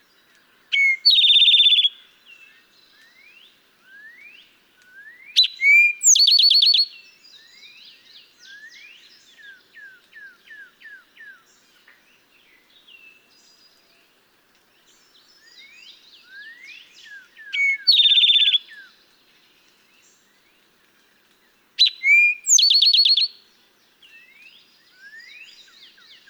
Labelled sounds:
Eastern Towhee (Pipilo erythrophthalmus)
- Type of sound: dawn song